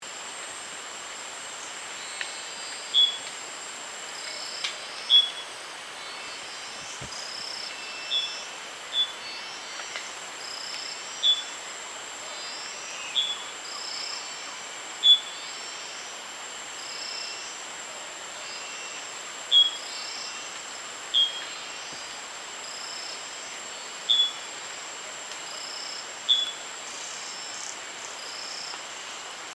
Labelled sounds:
Fiery-capped Manakin (Machaeropterus pyrocephalus)
- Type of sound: song
- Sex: male
- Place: Cristalino Jungle Lodge, Alta Floresta, Mato Grosso, Brazil
- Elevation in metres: 260
- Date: 2018-10-14 08:30
- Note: About 25ft away in terra firme